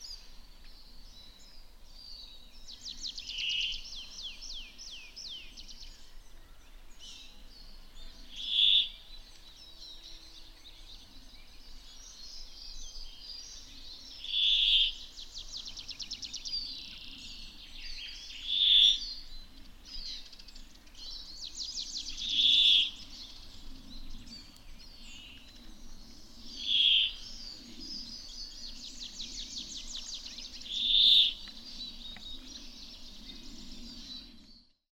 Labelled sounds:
Brambling (Fringilla montifringilla)
- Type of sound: song